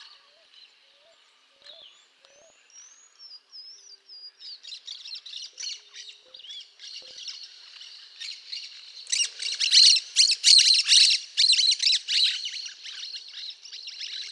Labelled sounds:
Cliff Parakeet (Myiopsitta luchsi)
- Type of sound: call